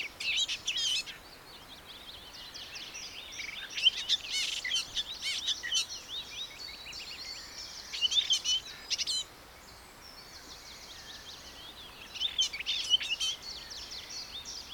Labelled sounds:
Garden Warbler (Sylvia borin)
- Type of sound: Song